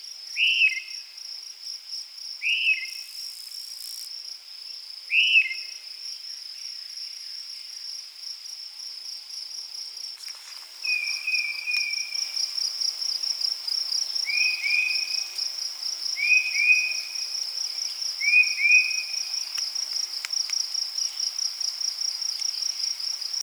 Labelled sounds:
Tufted Titmouse (Baeolophus bicolor)